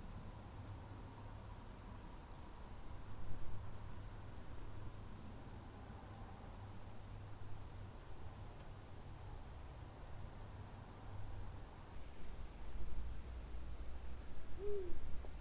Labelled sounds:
Long-eared Owl (Asio otus)
- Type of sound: song